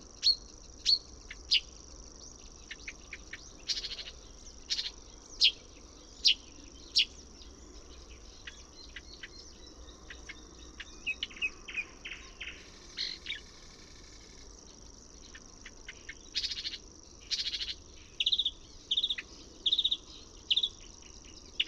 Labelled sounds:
Marsh Warbler (Acrocephalus palustris)